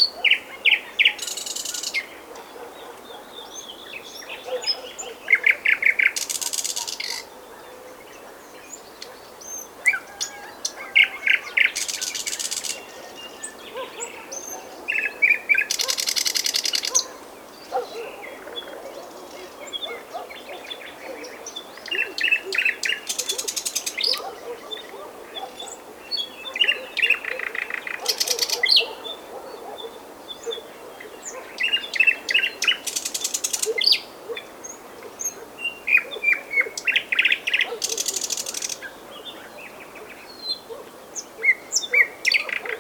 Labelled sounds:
Common Nightingale (Luscinia megarhynchos)
- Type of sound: song